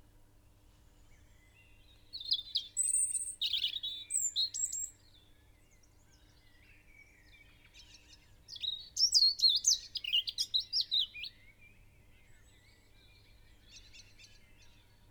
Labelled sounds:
European Robin (Erithacus rubecula)
- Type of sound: song